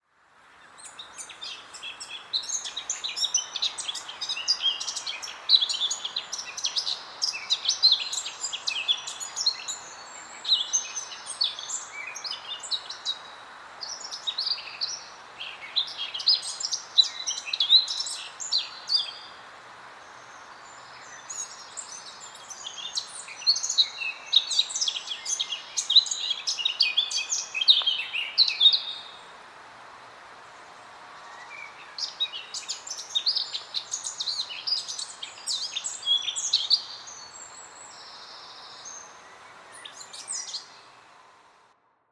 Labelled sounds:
Eurasian Blackcap (Sylvia atricapilla)
- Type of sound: song
- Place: Genneper Parken, Eindhoven, Noord-Brabant, Netherlands
- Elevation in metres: 20
- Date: 2020-06-27 12:23